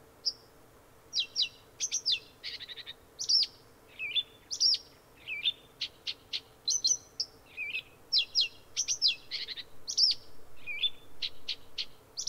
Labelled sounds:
Blyth's Reed Warbler (Acrocephalus dumetorum)